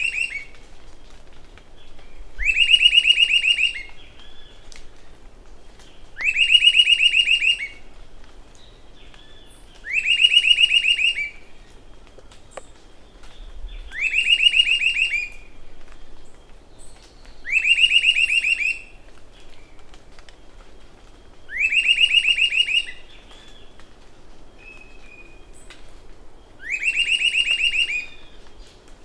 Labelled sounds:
Grey-hooded Attila (Attila rufus)
- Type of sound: alarm call